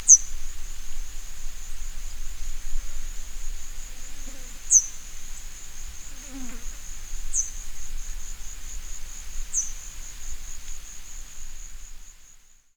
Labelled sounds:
Carpentarian Grasswren (Amytornis dorotheae)
- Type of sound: call
- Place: Gunpowder, Mount Isa City, Queensland, Australia
- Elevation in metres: 360
- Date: 2013-05-01 16:00
- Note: Running about in spinifex. Views never wonderful